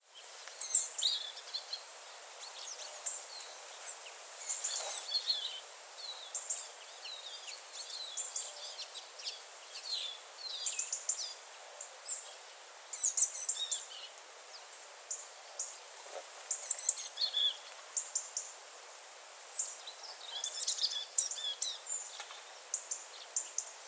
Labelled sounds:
European Robin (Erithacus rubecula)
- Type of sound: call, subsong
- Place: Ventotene, Provincia di Latina, Lazio, Italy
- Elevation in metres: 40
- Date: 2021-10-30 09:31
- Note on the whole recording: I personally never heard this kind of song from an Eurasian Robin